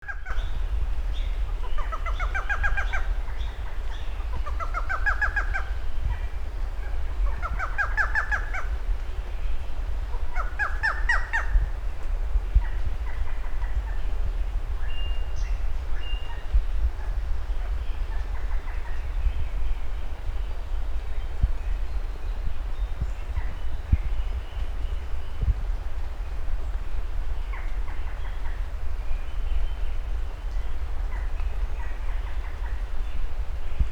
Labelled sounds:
Barred Forest Falcon (Micrastur ruficollis)
- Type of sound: call
- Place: El Tiunfo Biosphere Reserve, Chiapas, Mexico
- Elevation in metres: 1700
- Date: 2009-03-25 06:30
- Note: In response to playback, two birds present